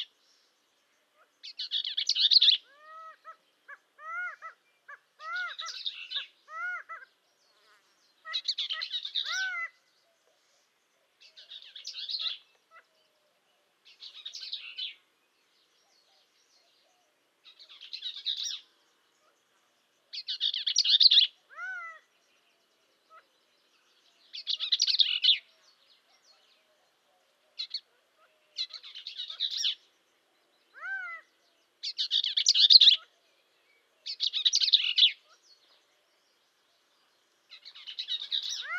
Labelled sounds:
Bell's Vireo (Vireo bellii)
- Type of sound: song